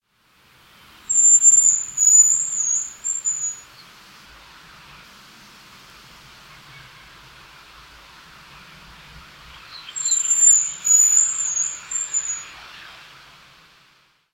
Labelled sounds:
Hazel Grouse (Tetrastes bonasia)
- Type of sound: song
- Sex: male
- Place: Appuljärvi, Vehmaa, Vakka-Suomi, Finland
- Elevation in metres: 30
- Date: 2011-06-07 07:00